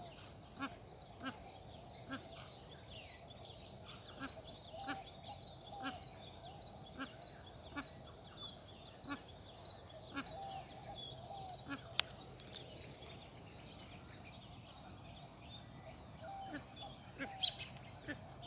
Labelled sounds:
Raja Shelduck (Radjah radjah)